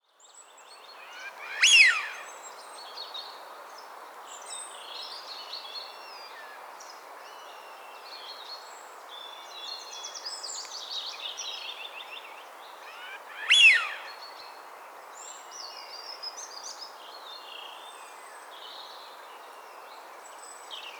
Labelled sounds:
Eurasian Wigeon (Mareca penelope)
- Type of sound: song
- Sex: male
- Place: Vanhankaupunginlahti, Helsinki, Uusimaa, Finland
- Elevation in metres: 0
- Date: 2021-05-10 13:30